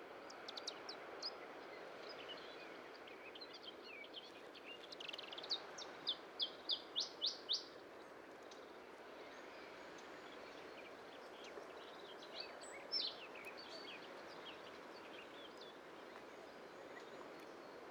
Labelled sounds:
Iberian Chiffchaff (Phylloscopus ibericus)
- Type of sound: song